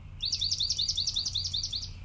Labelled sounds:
Swamp Sparrow (Melospiza georgiana)
- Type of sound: song
- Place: Windsor, Essex County, Ontario, Canada
- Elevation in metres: 180
- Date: 2020-05-02 5:20